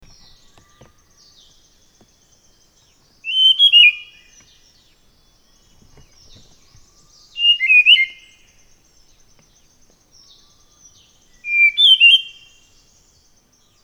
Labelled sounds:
Blue-fronted Robin (Cinclidium frontale)
- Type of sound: song
- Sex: male
- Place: Eaglenest Wildlife Sanctuary, Arunachal Pradesh, India
- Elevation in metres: 1800
- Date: 2012-04-27 06:00
- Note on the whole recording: In response to playback - came very close (2m), kept very close to ground or on ground. Same bird as XC106778